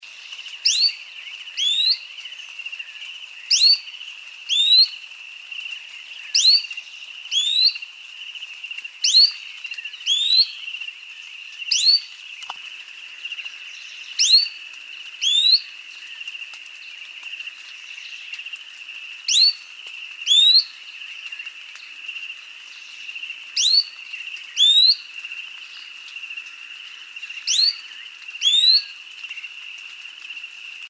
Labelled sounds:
Ochre-cheeked Spinetail (Synallaxis scutata)
- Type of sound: song
- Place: Araripe National Forest, Crato, Ceará State, Brazil
- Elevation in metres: 920
- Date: 2006-01-10 08:30